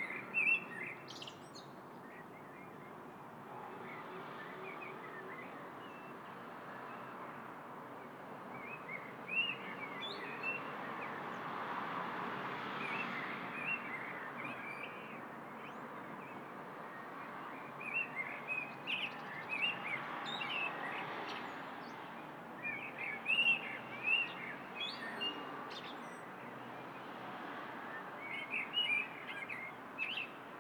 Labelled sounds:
Common Blackbird (Turdus merula)
- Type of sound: song